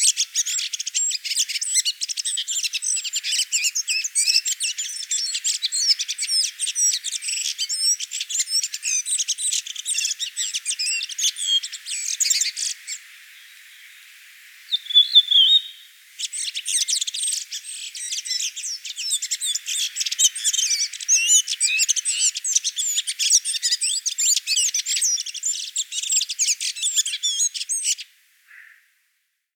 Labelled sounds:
Redwing (Turdus iliacus)
- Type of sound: song